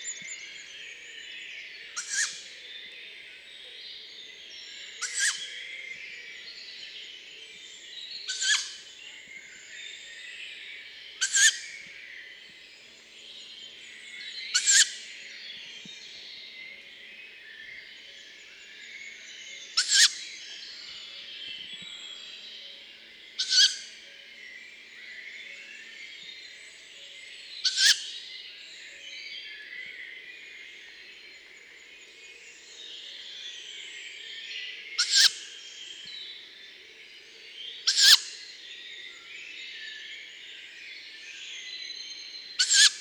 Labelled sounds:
Tawny Owl (Strix aluco)
- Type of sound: begging call